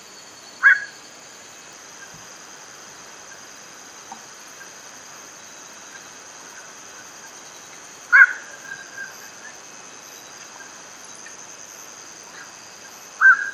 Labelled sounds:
Black-crowned Night Heron (Nycticorax nycticorax)
- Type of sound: song
- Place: Piscicultura - Goiânia, Goiânia, Goiás, Brazil
- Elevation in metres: 700
- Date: 2019-05-16 18:22